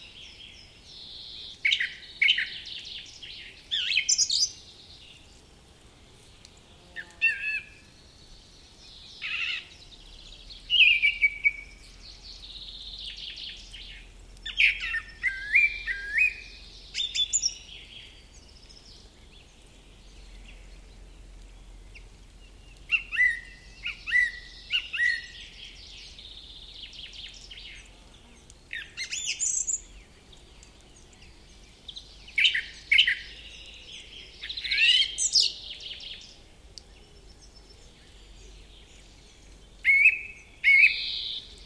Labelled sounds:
Song Thrush (Turdus philomelos)
- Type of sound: song